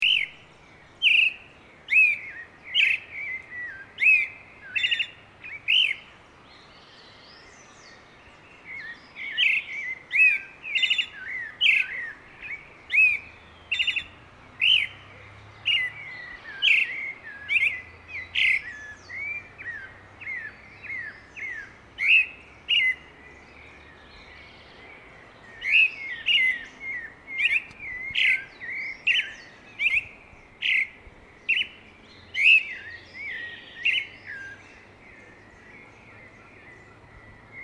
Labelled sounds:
Creamy-bellied Thrush (Turdus amaurochalinus)
- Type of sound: song
- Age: adult
- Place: Foz do Iguaçu, Foz do Iguaçu, Paraná, Brazil
- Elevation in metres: 180
- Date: 2020-09-25 05:59